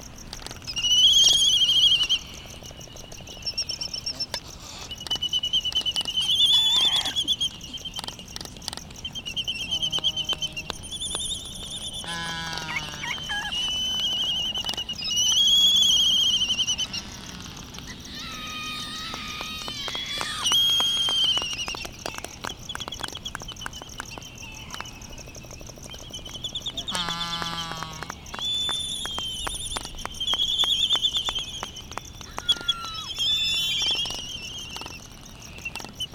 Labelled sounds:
Laysan Albatross (Phoebastria immutabilis)